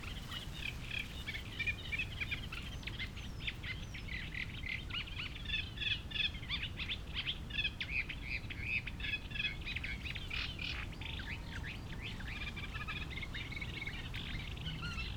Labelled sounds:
Eurasian Reed Warbler (Acrocephalus scirpaceus)
- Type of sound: song
- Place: Mendip District (near Westhay), Somerset, England, United Kingdom
- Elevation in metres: 0
- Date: 2019-04-27 04:20